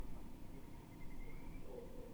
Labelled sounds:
Eurasian Whimbrel (Numenius phaeopus)
- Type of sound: nocturnal flight call
- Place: Solsonès (near Odèn), Lleida, Catalunya, Spain
- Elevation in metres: 700
- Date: 2020-05-11 23:00